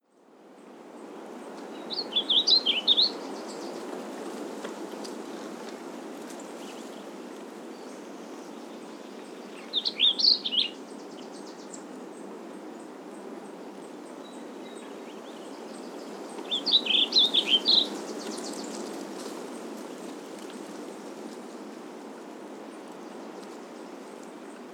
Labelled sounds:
Warbling Vireo (Vireo gilvus)
- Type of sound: song
- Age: adult
- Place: Los Osos, Montana de Oro State Park, Coon Creek Trail, California, United States
- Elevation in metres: 50
- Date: 2020-05-21 10:43